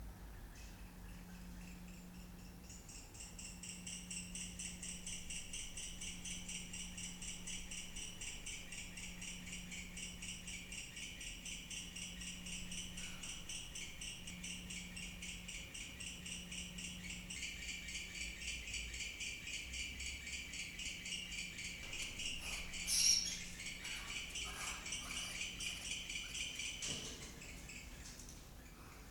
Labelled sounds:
American Barn Owl (Tyto furcata)
- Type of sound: duet
- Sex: female, male
- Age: adult
- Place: Parque Jaime Duque - Tocancipá - Cundinamarca, Colombia
- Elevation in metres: 2600
- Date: 2020-05-27 22:00
- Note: Sonidos de comunicación. Respuesta mutua a vocalizaciones. Grabado por cámaras trampa. Seguimiento en cajas nido artificiales. Communication sounds. Mutual response to vocalizations. Recorded by camera traps. Tracking in artificial nest boxes